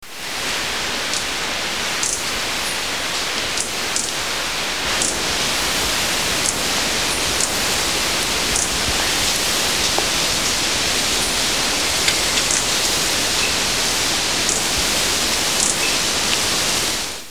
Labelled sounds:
Gilded Sapphire (Hylocharis chrysura)
- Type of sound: call
- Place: Chapada dos Guimaraes, MT, Brazil
- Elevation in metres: 800
- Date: 1993-07-24